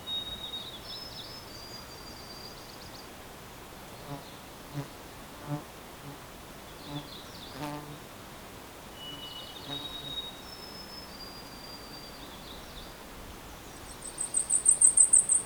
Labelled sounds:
Blackpoll Warbler (Setophaga striata)
- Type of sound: song